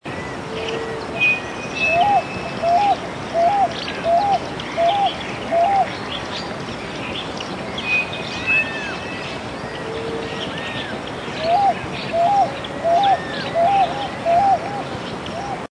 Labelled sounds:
Picui Ground Dove (Columbina picui)
- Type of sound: song
- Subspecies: strepitans
- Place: Porteiras, Altinho, Pernambuco, Brazil
- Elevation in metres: 460
- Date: 2005-12-26 10:00
- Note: caatinga habitat